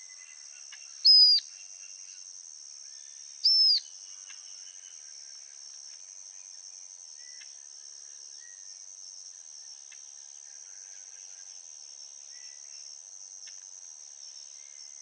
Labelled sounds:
Northern Beardless Tyrannulet (Camptostoma imberbe)